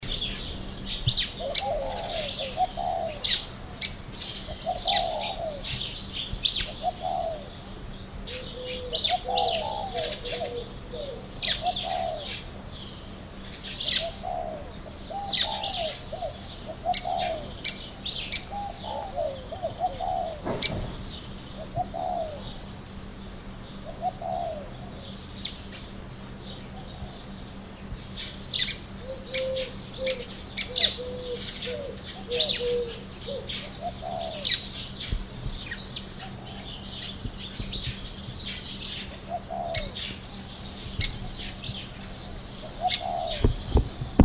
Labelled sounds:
Grey-capped Pygmy Woodpecker (Yungipicus canicapillus)
- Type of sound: call
- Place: Beihesuo Hotspring, Xinzhou, Shanxi, China
- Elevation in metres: 800
- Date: 2022-02-04 09:00